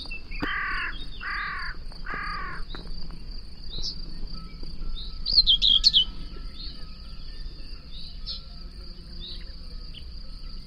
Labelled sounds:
Common Whitethroat (Curruca communis)
- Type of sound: song